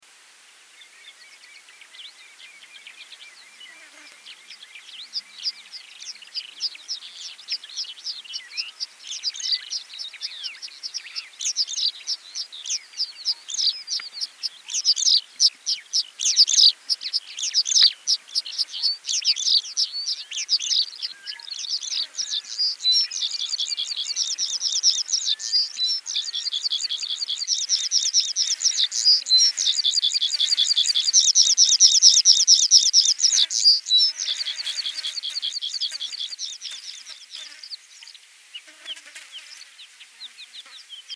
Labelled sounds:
Blyth's Pipit (Anthus godlewskii)
- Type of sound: song, song flight
- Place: Alyas Park Lake, Ulziit, Övörkhangai, Mongolia
- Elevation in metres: 1700
- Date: 2017-06-01 14:51